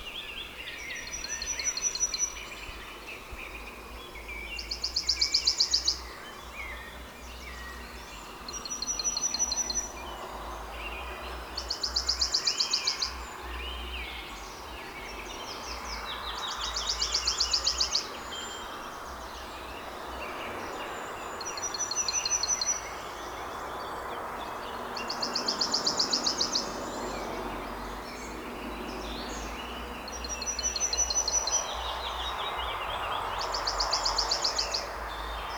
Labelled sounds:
Yellowhammer (Emberiza citrinella)
- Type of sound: song